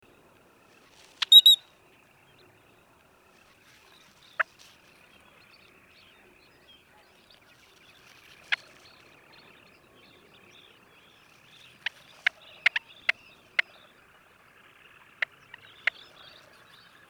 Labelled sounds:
American Golden Plover (Pluvialis dominica)
- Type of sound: alarm call
- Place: Ikroavik Lake, Barrow, North Slope Borough, Alaska, United States
- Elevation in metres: 10
- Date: 2013-06-14 00:10
- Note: alarm calls from the male bird associated with the nest and female from XC149499